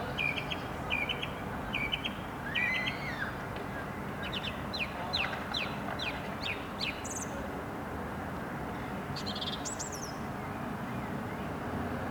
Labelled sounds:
Song Thrush (Turdus philomelos)
- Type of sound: song